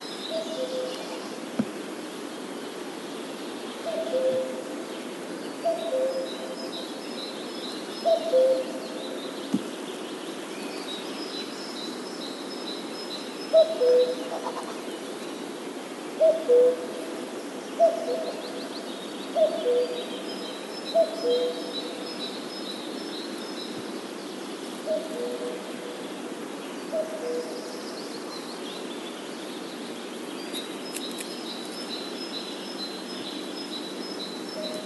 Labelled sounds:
Common Cuckoo (Cuculus canorus)
- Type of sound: flight call, song
- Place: Siebentischwald, Augsburg, Bavarian Swabia, Bavaria, Germany
- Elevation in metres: 500
- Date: 2014-05-21 09:30